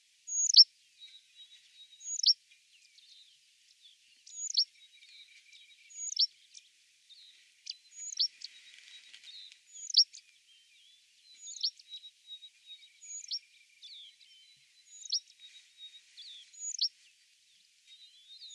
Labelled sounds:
Yellow-breasted Pipit (Anthus chloris)
- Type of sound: display flight